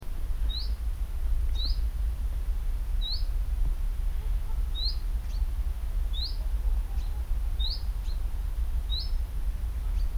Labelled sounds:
Common Chiffchaff (Phylloscopus collybita)
- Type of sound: call
- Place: Levico Terme, Provincia di Trento, Trentino-Alto Adige, Italy
- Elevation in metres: 460
- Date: 2018-09-09 9:20